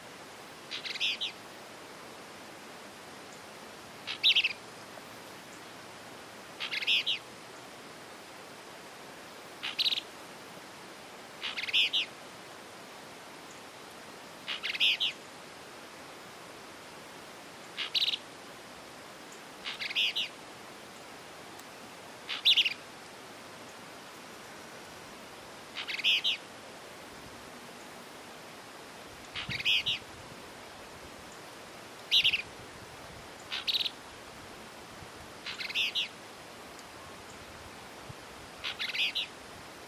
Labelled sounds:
Plain-crested Elaenia (Elaenia cristata)
- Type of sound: song
- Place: Sacramento, Minas Gerais, Brazil
- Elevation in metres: 800
- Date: 2013-05-13 09:30